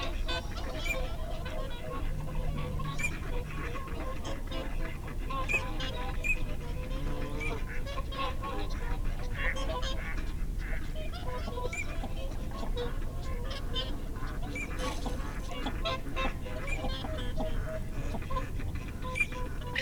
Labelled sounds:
Whooper Swan (Cygnus cygnus)